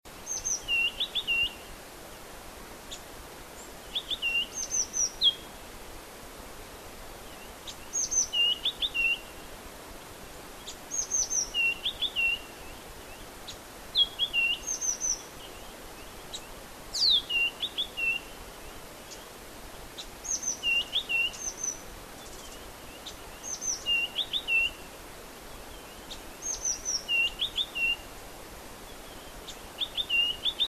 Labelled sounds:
White-browed Scrub Robin (Cercotrichas leucophrys)
- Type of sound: song
- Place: Brindavan River Camp, Zambezi River, Zambia
- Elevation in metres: 368
- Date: 2011-07-25
- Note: At the top of a tree. Common in the area